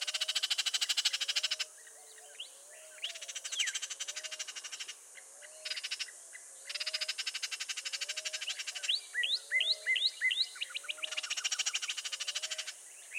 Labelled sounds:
Streak-backed Oriole (Icterus pustulatus)
- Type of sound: call